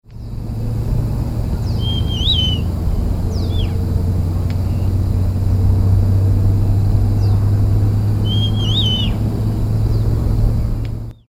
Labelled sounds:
Grey Monjita (Nengetus cinereus)
- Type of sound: song
- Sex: male
- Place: Est.Ecol.Itapetininga, Itapetininga, São Paulo state, Brazil
- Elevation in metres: 750
- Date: 1996-08-01 10:00
- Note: bird perched on a top of small three. perhaps a male